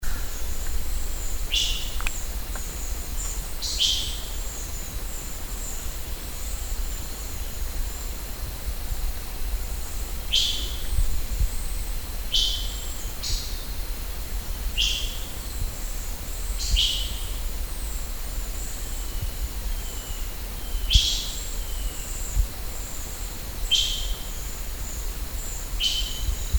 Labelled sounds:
Lesser Melampitta (Melampitta lugubris)
- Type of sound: call
- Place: Garden House, Arfak Mountains, Papua, Indonesia
- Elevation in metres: 1800
- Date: 2008-08-18